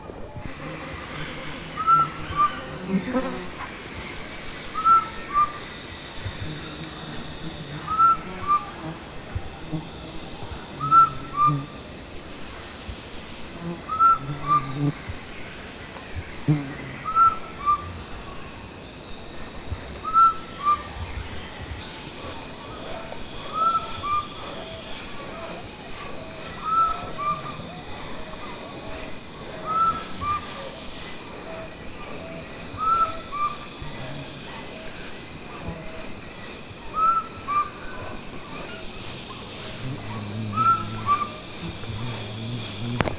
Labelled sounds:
Large-headed Flatbill (Ramphotrigon megacephalum)
- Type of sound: call
- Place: Cocha Cashu Biological Station, Manu National Park, Peru
- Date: 2001-10-02
- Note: Response to playback. Bird approached on playback. long series of vocalisations. Habitat: Evergreen lowland forest, Flood plain forest. Ref: CC9B649